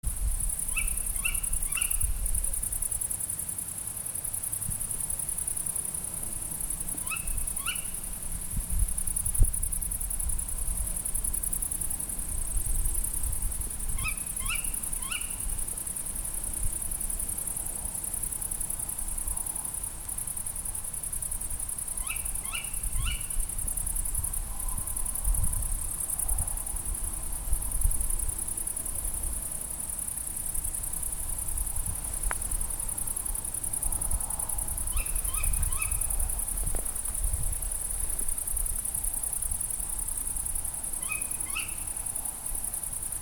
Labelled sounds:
Tawny Owl (Strix aluco)
- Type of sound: flight call
- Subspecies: aluco
- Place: Novokhopyorsky District, Voronezhskaya oblast, Russian Federation
- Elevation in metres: 80
- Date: 2014-08-25 23:30